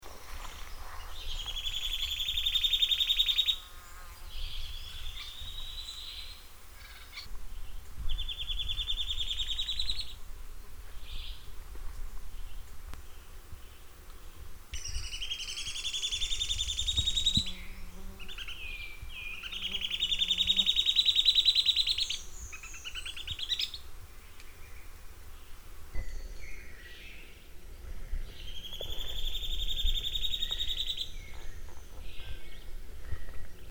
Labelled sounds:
Rufous Gnateater (Conopophaga lineata)
- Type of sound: song
- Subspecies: vulgaris
- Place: Forestal Belga (Cruce Caballero), San Pedro, Misiones, Argentina
- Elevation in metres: 420
- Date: 2019-10-19 10:00